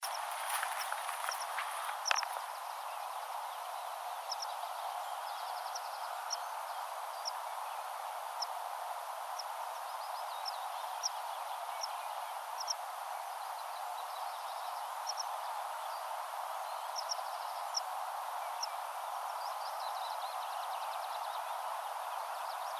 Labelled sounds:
Meadow Pipit (Anthus pratensis)
- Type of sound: alarm call
- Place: Arnhem, Arnhem, Gelderland, Netherlands
- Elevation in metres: 70
- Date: 2015-06-20 07:00